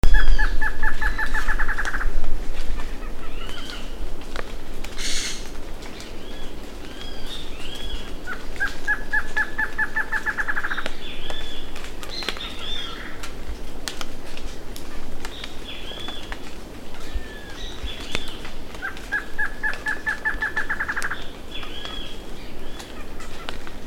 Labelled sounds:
Sooretama Slaty Antshrike (Thamnophilus ambiguus)
- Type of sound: song
- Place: Reserva Ecológica de Guapi Açu (REGUA), RJ, Brazil
- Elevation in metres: 30
- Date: 2014-08-06 06:37
- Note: Typical song from bird (with correspondence from accompanying female) along Brown Trail north of main wetlands. Signal amplified a few dB